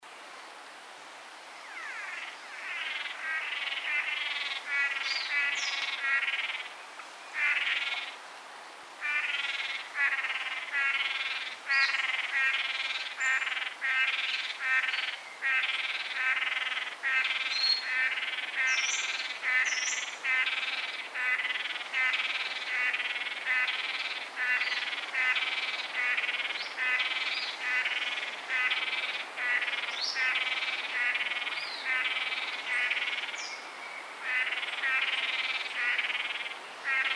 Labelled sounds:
Blue-backed Manakin (Chiroxiphia pareola)
- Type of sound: song
- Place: Estação Ecológica de Murici, Murici, Alagoas, Brazil
- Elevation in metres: 550
- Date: 2017-10-28 7:20